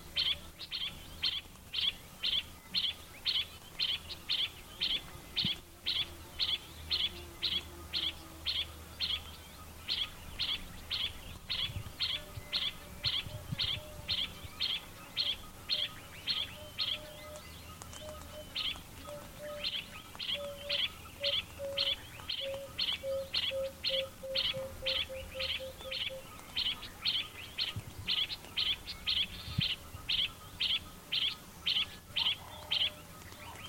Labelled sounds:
Yellow-breasted Apalis (Apalis flavida)
- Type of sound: call